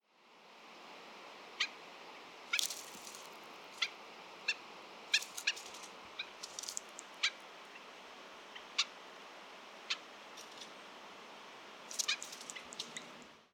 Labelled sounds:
Siberian Jay (Perisoreus infaustus)
- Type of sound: call
- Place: Västermark, Umeå, Västerbottens län, Sweden
- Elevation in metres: 220
- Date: 2020-11-24 11:00
- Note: Mixed older coniferous forest